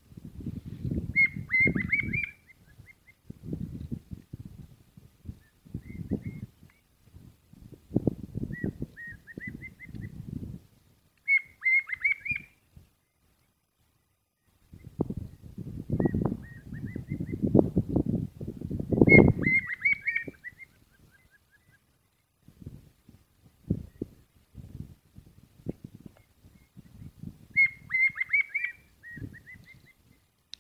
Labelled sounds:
Tawny Antpitta (Grallaria quitensis)
- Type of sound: song